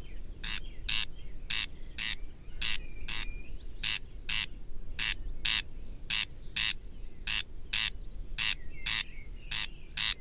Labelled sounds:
Corn Crake (Crex crex)
- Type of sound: song